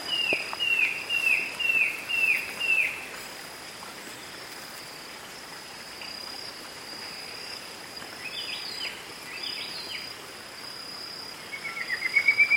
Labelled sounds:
Blue-lored Antbird (Percnostola immaculata)
- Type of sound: song
- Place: Altamira Edo Barinas, Venezuela
- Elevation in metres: 750
- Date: 2005-02-14 00:00
- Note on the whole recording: With Rusty-backed Antpitta